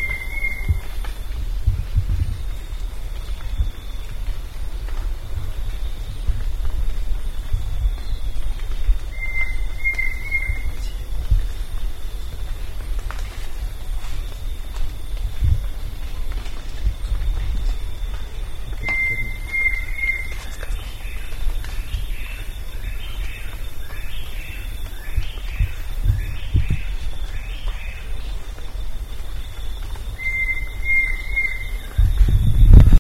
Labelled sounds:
White-bellied Antpitta (Grallaria hypoleuca)
- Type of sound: song